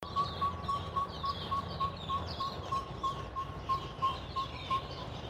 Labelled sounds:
Yellow-rumped Tinkerbird (Pogoniulus bilineatus)
- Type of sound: call
- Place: Pigeon Valley, South Africa
- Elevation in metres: 100
- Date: 2016-09-15 08:30